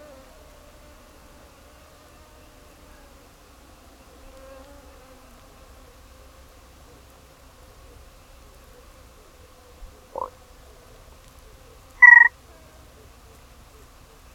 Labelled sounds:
Swinhoe's Rail (Coturnicops exquisitus)
- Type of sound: song